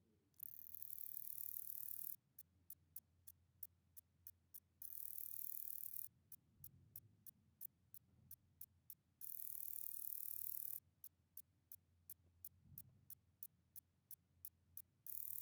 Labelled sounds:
Caribbean meadow katydid (Conocephalus cinereus)
- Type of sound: calling song
- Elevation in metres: 5
- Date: 2022-11-27 03:29